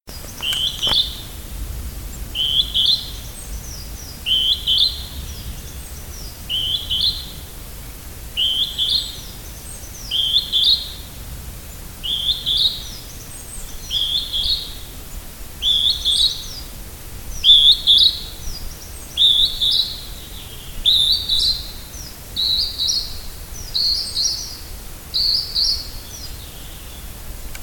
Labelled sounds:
Rufous Hawk-Cuckoo (Hierococcyx hyperythrus)
- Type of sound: song
- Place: Yoshida Trail Mount Fuji, Japan
- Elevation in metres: 2100
- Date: 2014-05-28 09:30